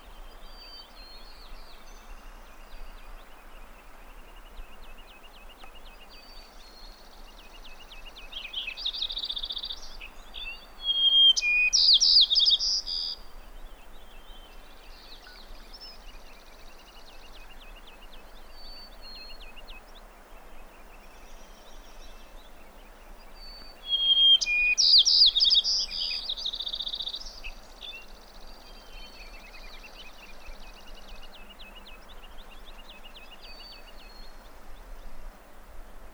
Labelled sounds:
White-crowned Sparrow (Zonotrichia leucophrys)
- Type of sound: song